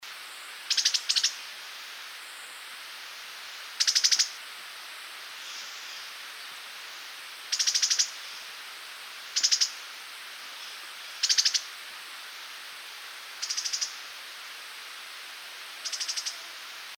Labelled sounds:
White-bibbed Antbird (Myrmoderus loricatus)
- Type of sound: alarm call
- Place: Estação Ecológica de Bananal, Bananal, São Paulo, Brazil
- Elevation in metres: 1350
- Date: 1995-03-18 16:15
- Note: DCB 070-8, female plumage